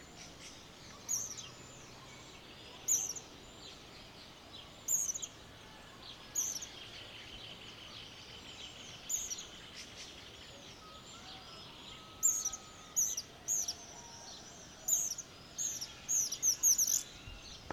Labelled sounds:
Variegated Flycatcher (Empidonomus varius)
- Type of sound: song